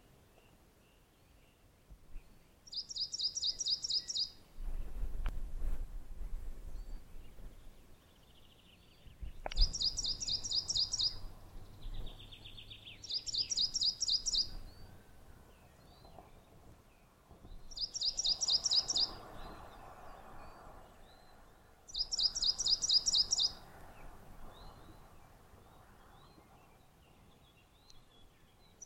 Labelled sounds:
Coal Tit (Periparus ater)